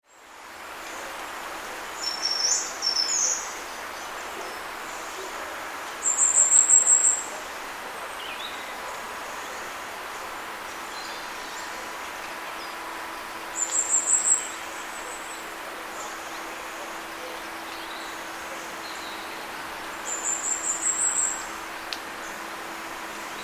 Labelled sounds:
Common Firecrest (Regulus ignicapilla)
- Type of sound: call
- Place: Sisalde, Ames, A Coruña, Galicia, Spain
- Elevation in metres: 30
- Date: 2020-12-31 13:30
- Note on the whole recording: high pass filter 1200 Hz